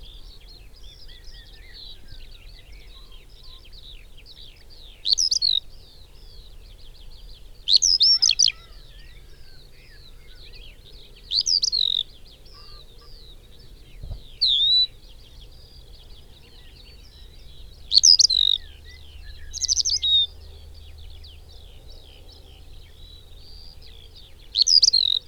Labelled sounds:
Eurasian Skylark (Alauda arvensis)
- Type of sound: song